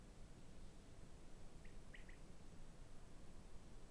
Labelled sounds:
Common Quail (Coturnix coturnix)
- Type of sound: call, flight call, nocturnal flight call
- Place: Stiens, Leeuwarden, Friesland, Netherlands
- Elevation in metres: 0
- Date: 2021-08-04 00:54